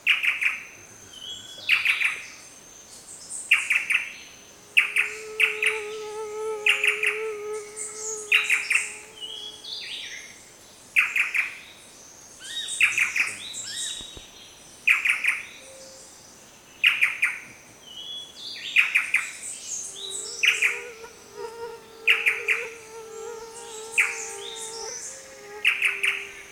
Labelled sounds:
Blue-backed Manakin (Chiroxiphia pareola)
- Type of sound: call